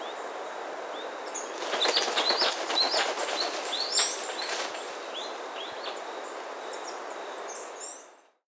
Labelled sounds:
Sickle-winged Guan (Chamaepetes goudotii)
- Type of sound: call
- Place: Ibague, Tolima, Corregimiento de Juntas, Reserva Forestal El Palmar, Colombia
- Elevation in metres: 2600
- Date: 2020-08-26 09:00